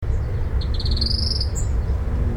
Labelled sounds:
Tropical Kingbird (Tyrannus melancholicus)
- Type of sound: call
- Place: Sweetwater Wetlands, Pima County, Arizona, United States
- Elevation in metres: 700
- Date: 2016-07-17 07:30